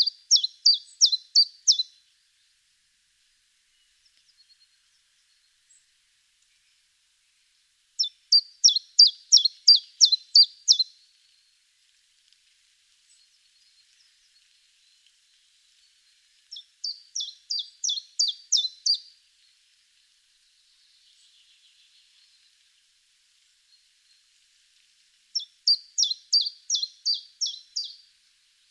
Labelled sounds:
Common Chiffchaff (Phylloscopus collybita)
- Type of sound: song